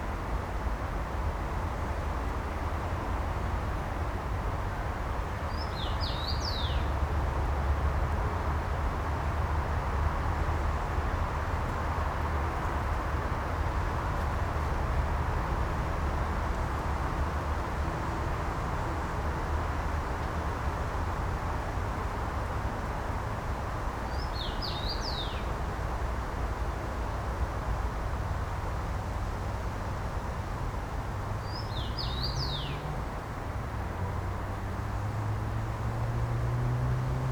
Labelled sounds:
Common Rosefinch (Carpodacus erythrinus)
- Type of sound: song